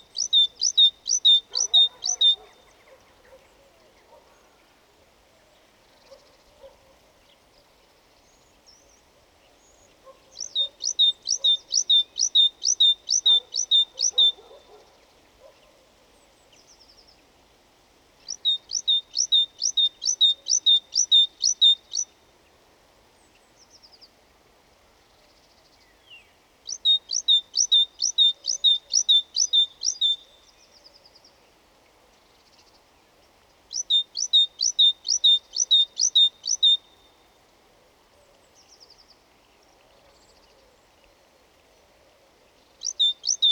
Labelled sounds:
Great Tit (Parus major)
- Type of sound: song